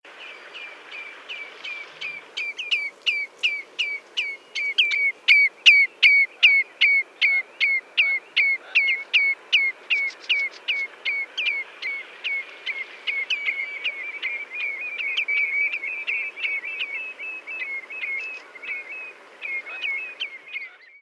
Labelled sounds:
Common Redshank (Tringa totanus)
- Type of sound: alarm call, call, flight call, song
- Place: Lierne, Trøndelag, Norway
- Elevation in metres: 340
- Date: 2020-05-21 23:15